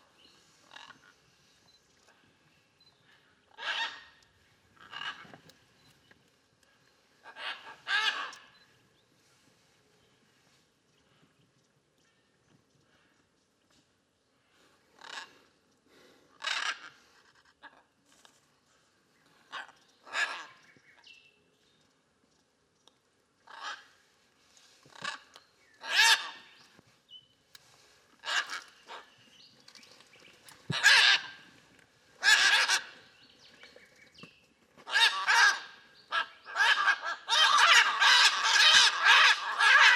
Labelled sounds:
Military Macaw (Ara militaris)
- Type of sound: call